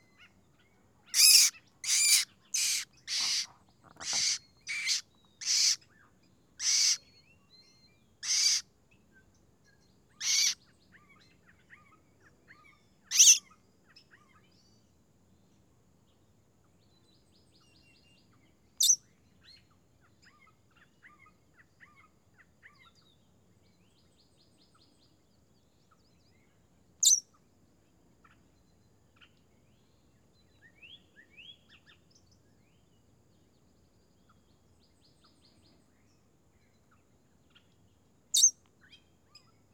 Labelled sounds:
Blue Mockingbird (Melanotis caerulescens)
- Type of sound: alarm call
- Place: Parque Estatal Cerro Punhuato, Mexico
- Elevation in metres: 2200
- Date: 2012-07-10 11:30